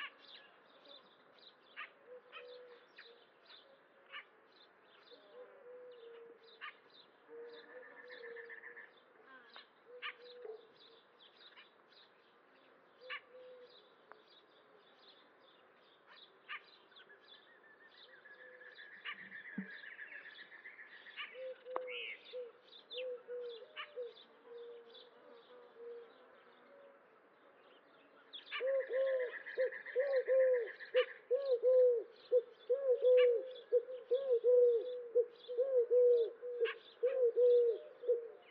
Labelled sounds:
Eurasian Collared Dove (Streptopelia decaocto)